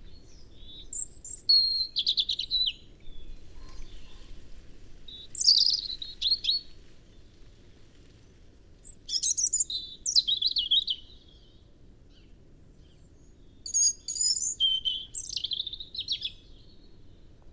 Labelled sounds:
European Robin (Erithacus rubecula)
- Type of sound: song